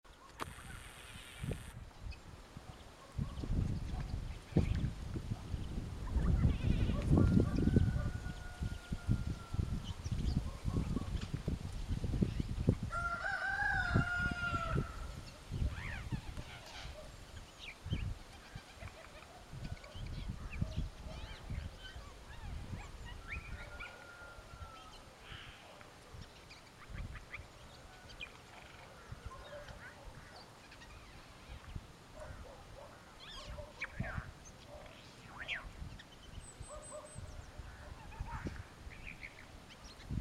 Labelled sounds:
Eurasian Jay (Garrulus glandarius)
- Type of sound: song
- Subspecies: glandarius
- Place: Toky, Pidvolochys'kyi district, Ternopil's'ka oblast, Ukraine
- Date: 2016-03-27 15:12